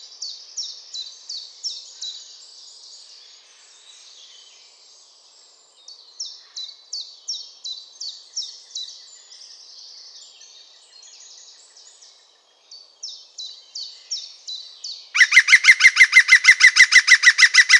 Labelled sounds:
European Green Woodpecker (Picus viridis)
- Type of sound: song